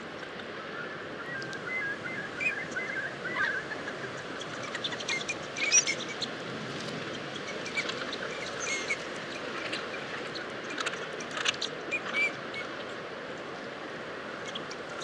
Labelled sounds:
Eurasian Teal (Anas crecca)
- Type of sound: call